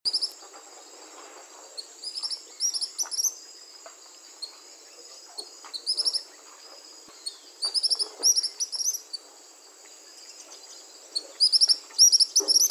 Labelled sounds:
Tropical Kingbird (Tyrannus melancholicus)
- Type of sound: call, song
- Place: Sacha Lodge, Sucumbios, Ecuador
- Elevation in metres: 250
- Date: 2009-02-27 06:20